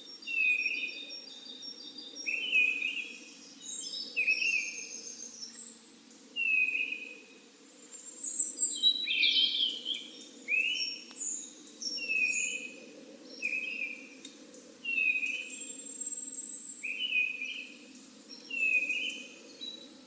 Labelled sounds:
Mistle Thrush (Turdus viscivorus)